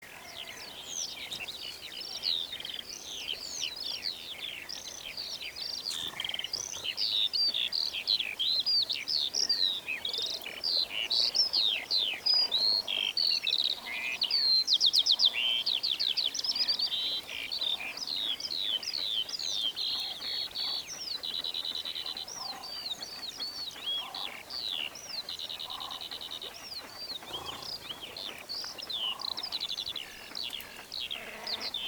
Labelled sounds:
Eurasian Skylark (Alauda arvensis)
- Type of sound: song
- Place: Abzelilovskiy rayon, Respublika Bashkortostan, Russian Federation
- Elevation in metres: 400
- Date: 2016-05-06 08:30